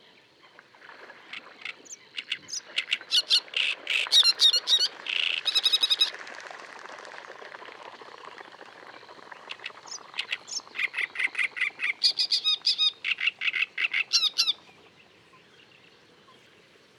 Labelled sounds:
Great Reed Warbler (Acrocephalus arundinaceus)
- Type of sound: song